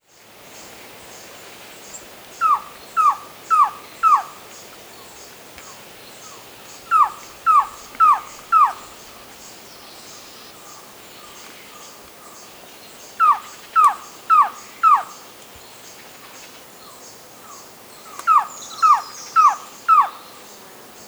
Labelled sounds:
Mountain Trogon (Trogon mexicanus)
- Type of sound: song
- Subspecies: mexicanus
- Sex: male
- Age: adult
- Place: Omiltemi, Chilpancingo de los Bravo, Guerrero, Mexico
- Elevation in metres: 2200
- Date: 2023-01-11 10:15
- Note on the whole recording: Recorded in the mid-story of humid pine-oak forest. One of 4 individuals in the area. The number of notes in each set of vocalizations varies from 3 to 8